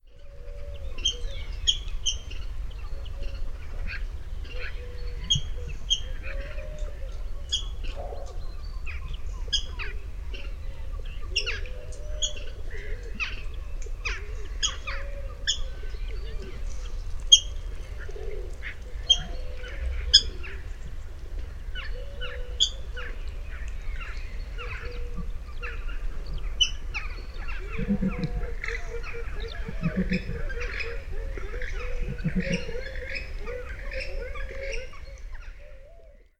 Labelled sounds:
Water Rail (Rallus aquaticus)
- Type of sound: call, pip calls
- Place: Estany d'Ivars-Vilasana, El Pla d'Urgell, Catalunya, Spain
- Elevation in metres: 240
- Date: 2020-01-04 10:30